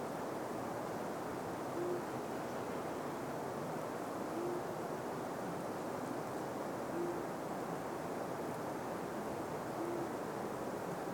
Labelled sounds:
Long-eared Owl (Asio otus)
- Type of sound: song